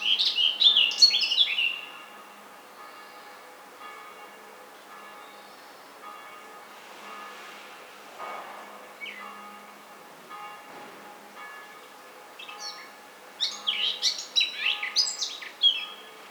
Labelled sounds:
Eurasian Blackcap (Sylvia atricapilla)
- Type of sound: song